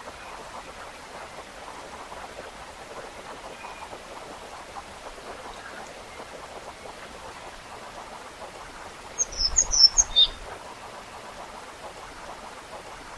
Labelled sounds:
Semicollared Flycatcher (Ficedula semitorquata)
- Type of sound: song